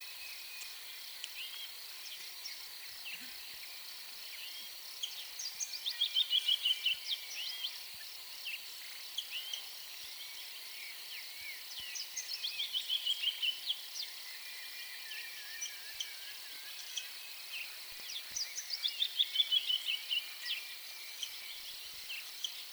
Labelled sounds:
Masked Yellowthroat (Geothlypis aequinoctialis)
- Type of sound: song
- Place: Estação Ecológica de Bananal, Bananal, São Paulo, Brazil
- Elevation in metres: 1400
- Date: 2012-09-08 18:15